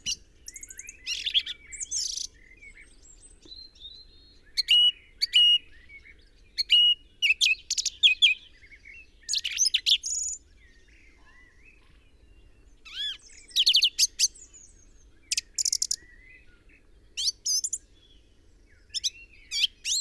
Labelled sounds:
Song Thrush (Turdus philomelos)
- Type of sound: song
- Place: Ryedale District (near Helperthorpe), North Yorkshire, England, United Kingdom
- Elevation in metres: 80
- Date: 2018-03-21 04:29